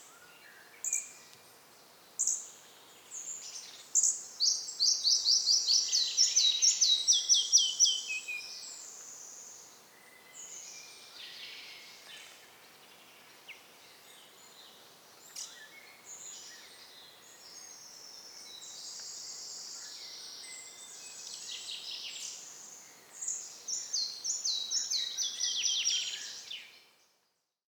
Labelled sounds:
Red-breasted Flycatcher (Ficedula parva)
- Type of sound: song